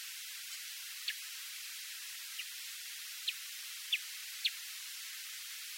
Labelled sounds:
European Greenfinch (Chloris chloris)
- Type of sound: nocturnal flight call
- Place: Bremerhaven, Bremen, Germany
- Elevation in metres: 10
- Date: 2021-05-20 02:30